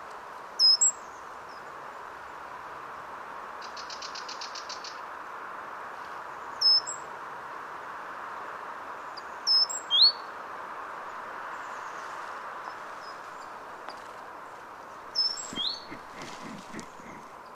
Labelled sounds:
Great Tit (Parus major)
- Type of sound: song